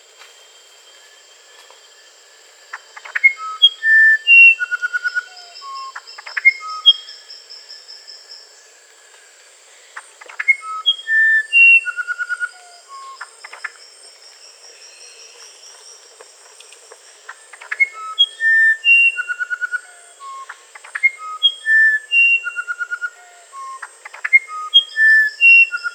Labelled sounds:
Musician Wren (Cyphorhinus arada)
- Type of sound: song